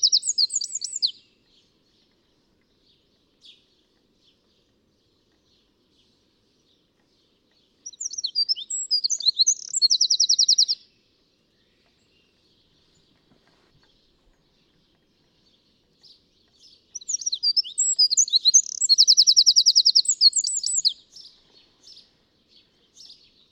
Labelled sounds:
Eurasian Wren (Troglodytes troglodytes)
- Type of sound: song